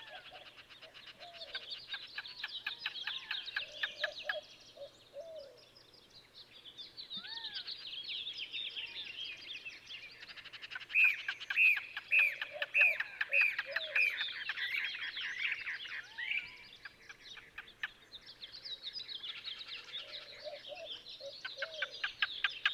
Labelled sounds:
Cactus Wren (Campylorhynchus brunneicapillus)
- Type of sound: call